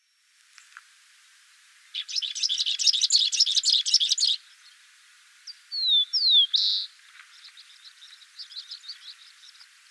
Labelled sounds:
Greater Yellow Finch (Sicalis auriventris)
- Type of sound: song
- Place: Los Andes, Los Andes, Región de Valparaíso, Chile
- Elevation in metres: 3200
- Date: 2016-12-29 10:00